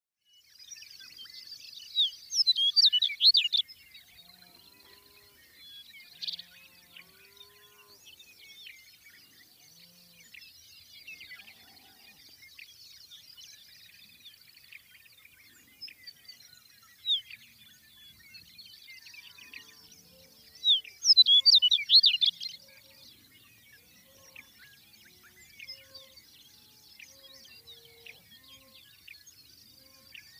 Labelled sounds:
Chestnut-collared Longspur (Calcarius ornatus)
- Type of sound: call, song
- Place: BLM grasslands, north of Glasgow, Valley County, Montana, United States
- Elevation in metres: 850
- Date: 2015-06-05 06:05
- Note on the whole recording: on top of small plant in grasslands